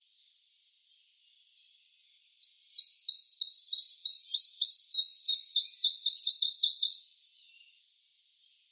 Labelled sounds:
Iberian Chiffchaff (Phylloscopus ibericus)
- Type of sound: song
- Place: Bloemendaal, Bloemendaal, North Holland, Netherlands
- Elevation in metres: 10
- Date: 2013-06-06 16:00